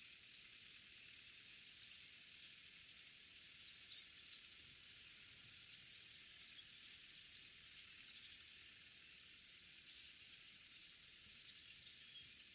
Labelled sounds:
Great Tit (Parus major)